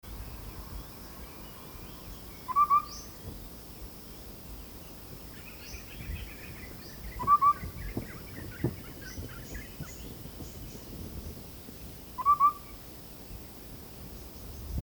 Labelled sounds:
Sunda Scimitar Babbler (Pomatorhinus bornensis)
- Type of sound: call
- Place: Sabah (near Keningau), Bahagian Pedalaman, Sabah, Malaysia
- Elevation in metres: 1100
- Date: 2018-08-25 07:00
- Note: Equipment Used: Zoom H5 Recorder Zoom Stereo Shotgun Microphone